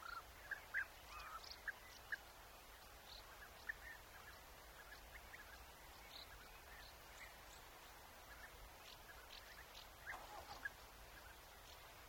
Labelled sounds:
European Bee-eater (Merops apiaster)